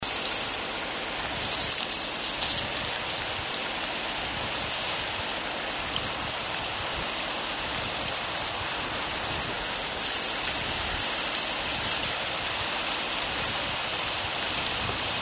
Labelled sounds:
Neotropical Palm Swift (Tachornis squamata)
- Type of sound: Calls in flock
- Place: Ciudad Bolivar-Piar, Venezuela
- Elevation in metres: 200
- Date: 2006-12-14 07:00
- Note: Birds passing stream in 2's & 3's